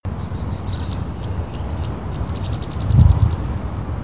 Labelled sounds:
Karoo Prinia (Prinia maculosa)
- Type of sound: call
- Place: Stellenbosch, Cape Winelands, Western Cape, South Africa
- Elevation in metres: 130
- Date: 2016-01-27 08:30